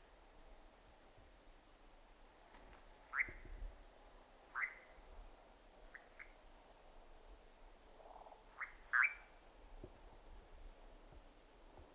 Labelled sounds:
European Nightjar (Caprimulgus europaeus)